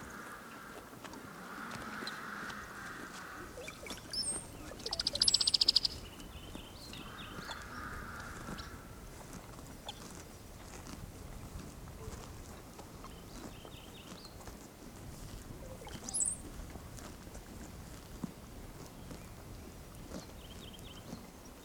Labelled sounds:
Brown-headed Cowbird (Molothrus ater)
- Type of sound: song